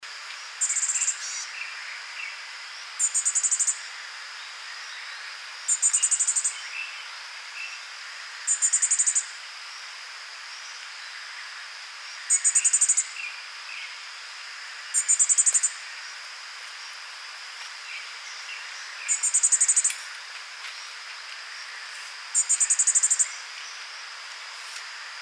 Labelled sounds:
Chestnut-bellied Tit (Sittiparus castaneoventris)
- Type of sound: call
- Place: Heping District, Taichung City, Taiwan
- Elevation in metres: 800
- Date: 2014-05-08 12:55
- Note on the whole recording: sometimes split as Taiwan Varied Tit